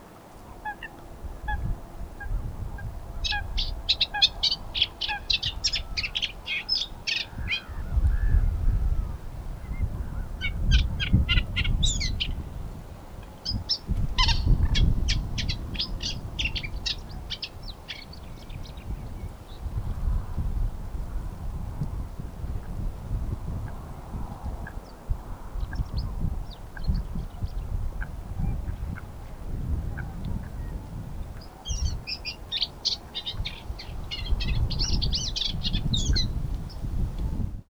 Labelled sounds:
Moustached Warbler (Acrocephalus melanopogon)
- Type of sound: song